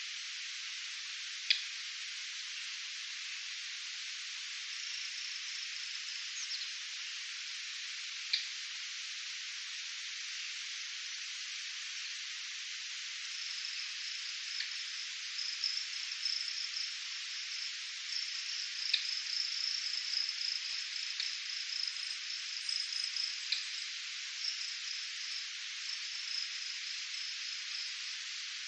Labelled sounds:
Black-backed Woodpecker (Picoides arcticus)